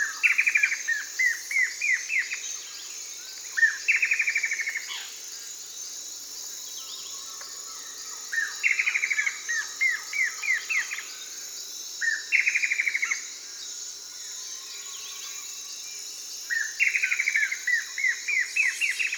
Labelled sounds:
Blackish Antbird (Cercomacroides nigrescens)
- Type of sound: duet